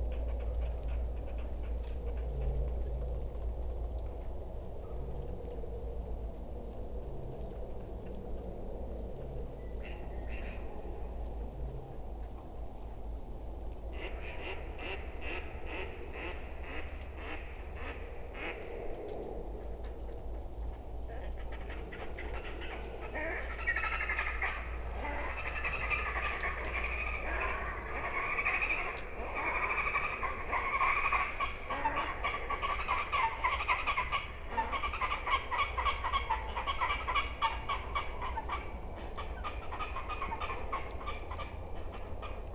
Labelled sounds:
Red-necked Grebe (Podiceps grisegena)
- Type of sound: song